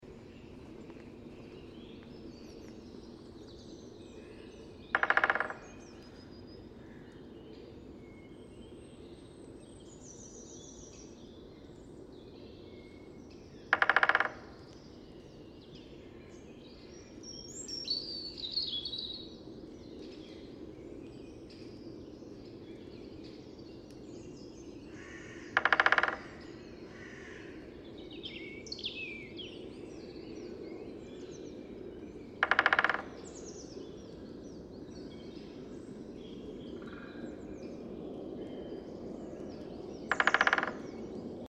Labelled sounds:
Great Spotted Woodpecker (Dendrocopos major)
- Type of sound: drumming
- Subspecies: anglicus
- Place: London Borough of Haringey (near London), Greater London, England, United Kingdom
- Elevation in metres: 80
- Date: 2019-02-23 08:00